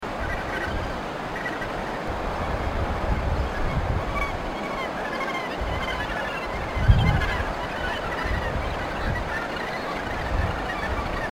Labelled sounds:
Australasian Gannet (Morus serrator)
- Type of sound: call
- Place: Muriwai, Auckland, Auckland, New Zealand
- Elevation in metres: 160
- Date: 2013-11-30 10:00
- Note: Pairs of birds calling together in a colony